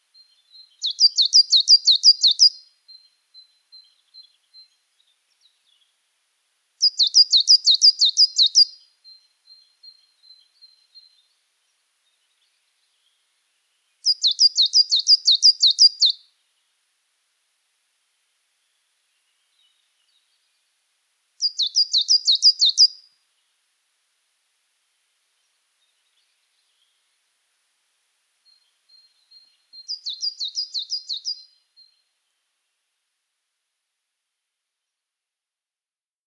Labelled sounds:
Coal Tit (Periparus ater)